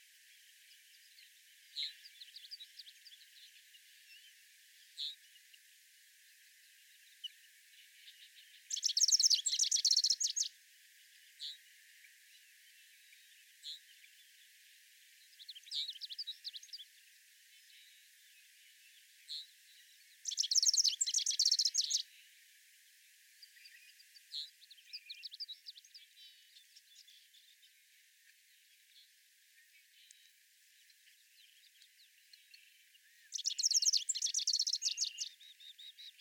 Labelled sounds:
Rufous-crowned Sparrow (Aimophila ruficeps)
- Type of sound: song